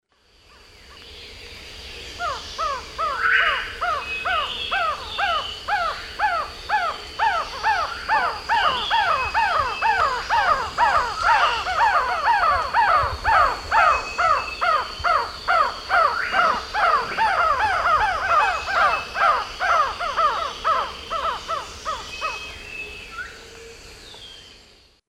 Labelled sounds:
Ecuadorian Trogon (Trogon mesurus)
- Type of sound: song
- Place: Loja: Macará-Zapotillo road, Ecuador
- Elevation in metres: 600